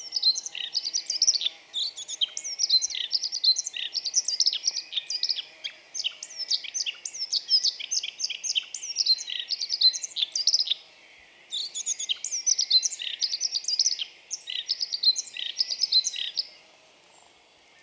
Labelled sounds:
Eurasian Blackcap (Sylvia atricapilla)